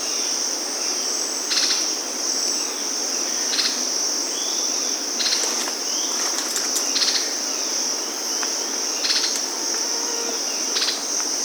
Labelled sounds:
Ocellated Woodcreeper (Xiphorhynchus ocellatus)
- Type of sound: call